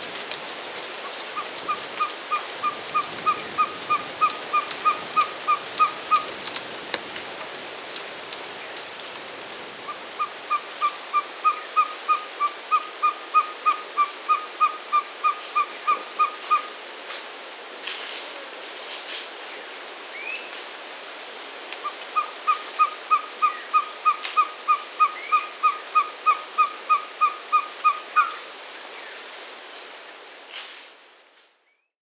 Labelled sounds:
Ferruginous Pygmy Owl (Glaucidium brasilianum)
- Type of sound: song
- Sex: male
- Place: Ecoparque Los Besotes, Valledupar, Cesar, Colombia
- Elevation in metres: 900
- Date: 2018-12-08 08:30